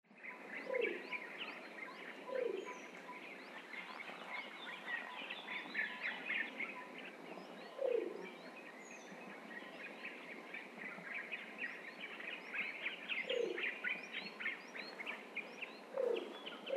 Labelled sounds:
Great Blue Turaco (Corythaeola cristata)
- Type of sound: call
- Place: Mubwindi trail, Ruhija, Bwindi Impenetrable Forest, Uganda
- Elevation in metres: 2200
- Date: 2015-02-27 08:09